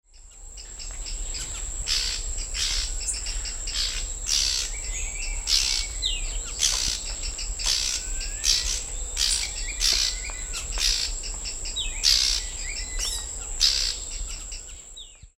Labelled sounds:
Bay Wren (Cantorchilus nigricapillus)
- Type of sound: alarm call
- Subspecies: connectens
- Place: Esmeraldas: Playa de Oro, village and vicinity, Río Santiago, Ecuador
- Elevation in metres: 60
- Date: 1997-11-22